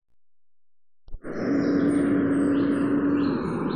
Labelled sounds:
Banded Ground Cuckoo (Neomorphus radiolosus)
- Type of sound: call, song
- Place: Un Poco del Choco, Pichincha, Ecuador
- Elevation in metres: 1700
- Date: 2013-03-27 07:30